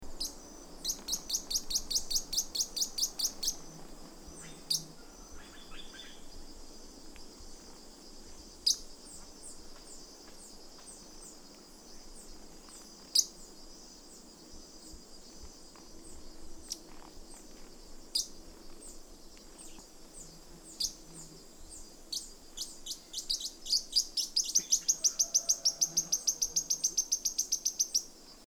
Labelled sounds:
Yellow-lored Tody-Flycatcher (Todirostrum poliocephalum)
- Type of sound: song
- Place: Santos, São Paulo, Brazil
- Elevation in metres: 100
- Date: 2015-01-14 09:00